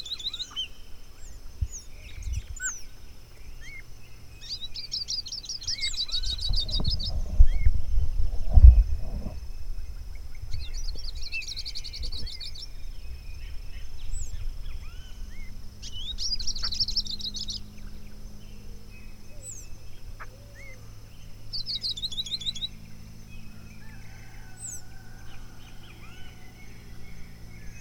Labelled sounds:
Hooded Siskin (Spinus magellanicus)
- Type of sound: song